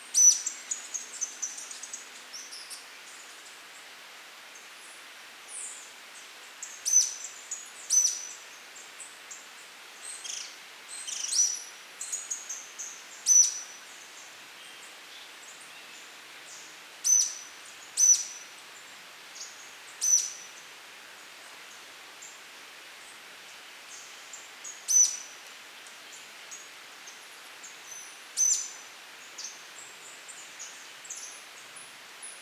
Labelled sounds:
Rufous-breasted Flycatcher (Leptopogon rufipectus)
- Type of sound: call